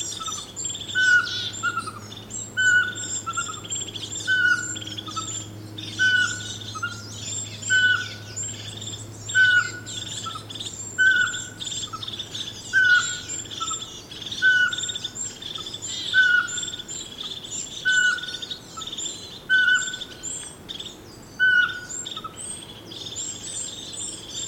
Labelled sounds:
Eurasian Pygmy Owl (Glaucidium passerinum)
- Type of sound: song